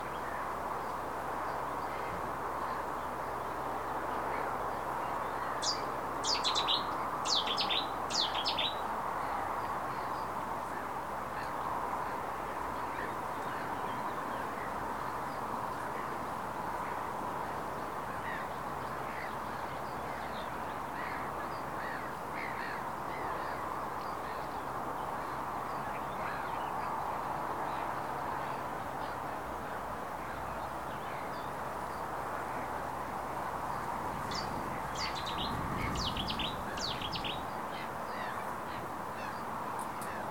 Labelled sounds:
Cetti's Warbler (Cettia cetti)
- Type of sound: song
- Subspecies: cetti
- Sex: male
- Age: adult
- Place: Upton Warren NR, Worcestershire, United Kingdom
- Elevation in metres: 50
- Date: 2022-04-20 14:01
- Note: No modifications made to the recording. Two bursts of song from an adult male Cettis Warbler as it moved along a hawthorn hedge fringing a reed bed of phragmites. The location had three Cettis Warblers breeding territories this spring and this particular songster fledged two young which it was later observed feeding in the same hedgerow